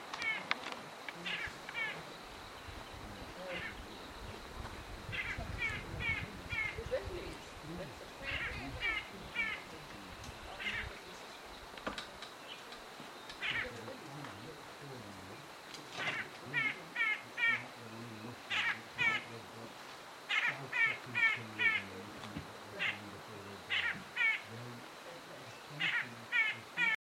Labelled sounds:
Yellow-bellied Greenbul (Chlorocichla flaviventris)
- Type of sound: call
- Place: Kunene, Namibia
- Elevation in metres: 750
- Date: 2015-01-02 05:00